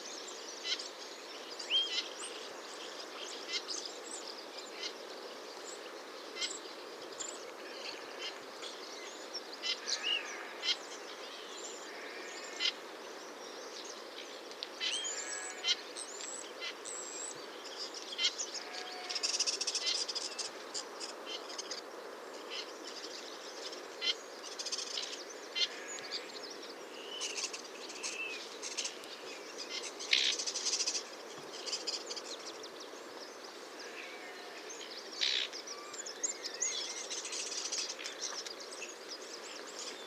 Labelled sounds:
Eurasian Reed Warbler (Acrocephalus scirpaceus)